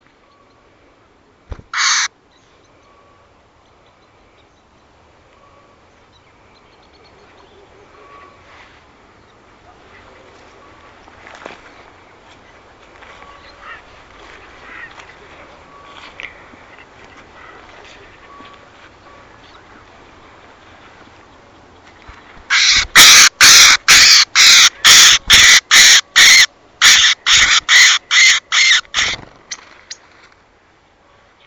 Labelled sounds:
Savi's Warbler (Locustella luscinioides)
- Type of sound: alarm call
- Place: Alatyr, Russian Federation
- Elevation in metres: 120
- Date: 2012-08-17